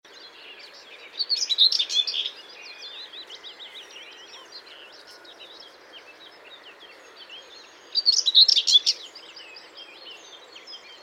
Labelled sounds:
Common Whitethroat (Curruca communis)
- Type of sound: song
- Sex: male
- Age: adult
- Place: Geel, Antwerpen, Vlaanderen, Belgium
- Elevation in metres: 10
- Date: 2020-05-07 08:40